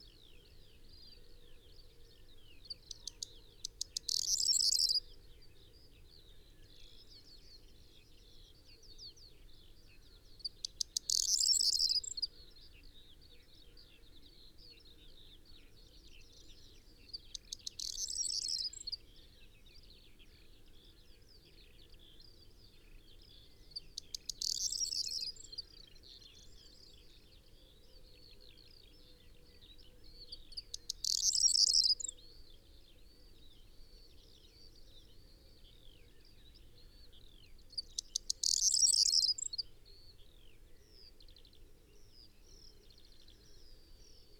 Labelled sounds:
Corn Bunting (Emberiza calandra)
- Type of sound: song
- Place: Ryedale District, (near Helperthorpe), North Yorkshire, England, United Kingdom
- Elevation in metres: 90
- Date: 2019-06-02 05:15